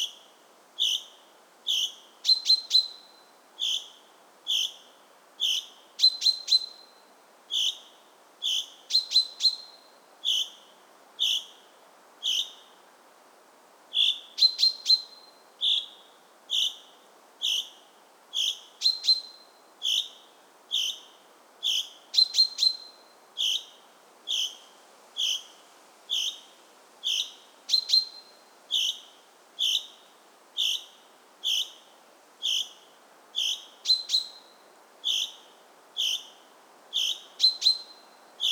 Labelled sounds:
Common Chaffinch (Fringilla coelebs)